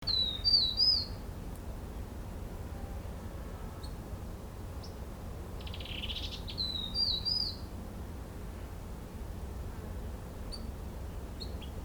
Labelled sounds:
Vinous-throated Parrotbill (Sinosuthora webbiana)
- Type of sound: song
- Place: Nanchang. Southern end of Qianhu, China
- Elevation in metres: 40
- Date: 2015-05-10 14:30
- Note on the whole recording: VT Parrotbill is common here, the buzzy chirrup call is often heard but this is the first time I have heard this clear three note whistle. Bird in thick cover most of the time but I did get a good view